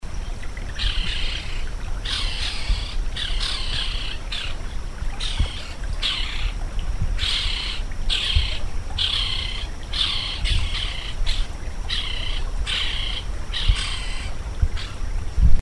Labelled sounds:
Black-capped Donacobius (Donacobius atricapilla)
- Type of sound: call, song
- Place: Cafelândia, São Paulo, Brazil
- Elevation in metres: 480
- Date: 2011-06-25 17:00
- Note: 4 individuals - FNJV 30261